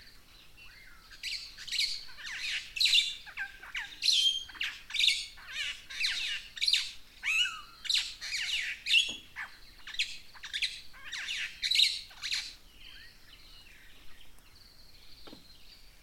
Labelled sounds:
Rüppell's Starling (Lamprotornis purpuroptera)
- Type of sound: dawn song